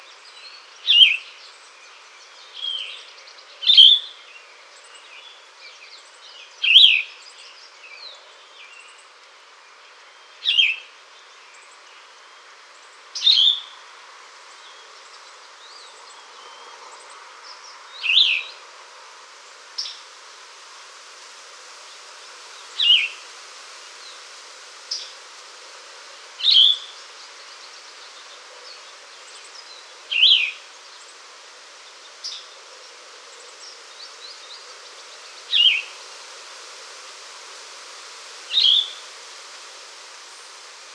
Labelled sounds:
Yellow-throated Vireo (Vireo flavifrons)
- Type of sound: song
- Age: adult
- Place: Brackettville, Kinney County, Texas, United States
- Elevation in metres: 340
- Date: 2020-07-02 17:36